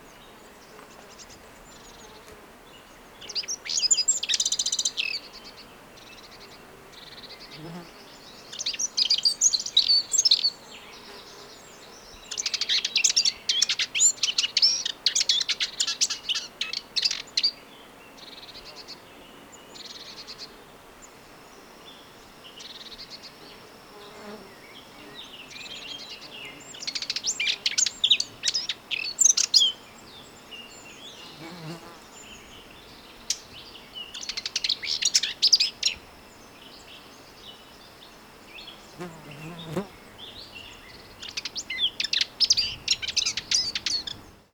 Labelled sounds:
Subalpine Warbler (Sylvia cantillans)
- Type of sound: song